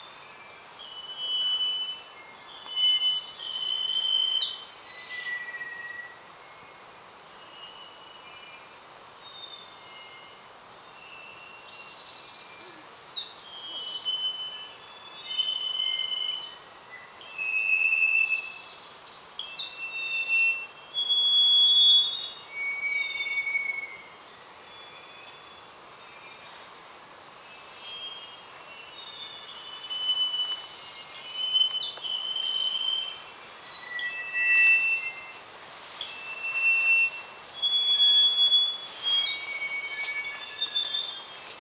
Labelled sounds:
Rufous-throated Solitaire (Myadestes genibarbis)
- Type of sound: song